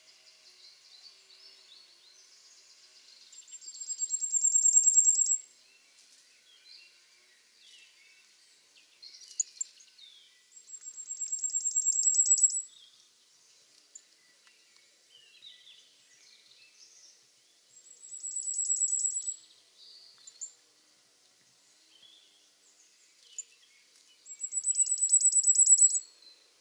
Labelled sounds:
Common Firecrest (Regulus ignicapilla)
- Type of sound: song